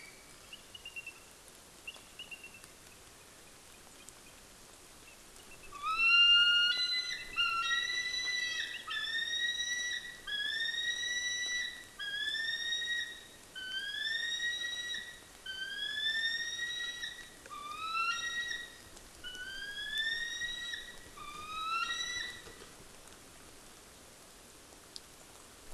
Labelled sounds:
Bald Eagle (Haliaeetus leucocephalus)
- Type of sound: call